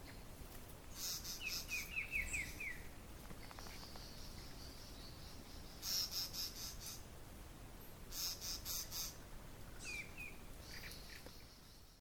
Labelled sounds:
Red-bellied Paradise Flycatcher (Terpsiphone rufiventer)